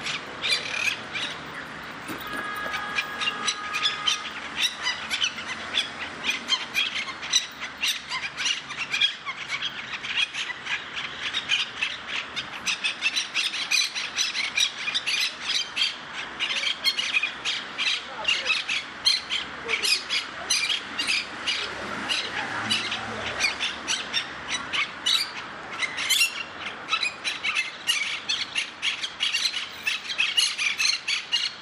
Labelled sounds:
Monk Parakeet (Myiopsitta monachus)